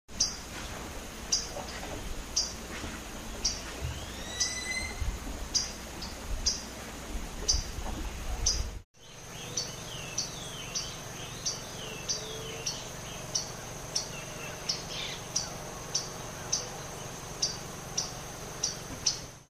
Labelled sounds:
Northern Waterthrush (Parkesia noveboracensis)
- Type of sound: call
- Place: Lamanai Outpost Lodge, Belize
- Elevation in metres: 7
- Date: 2011-03-27